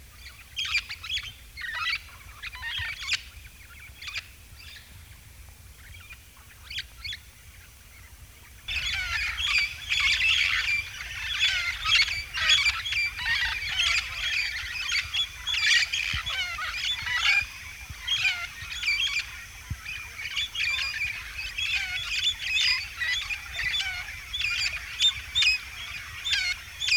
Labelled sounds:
Red-lored Amazon (Amazona autumnalis)
- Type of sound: call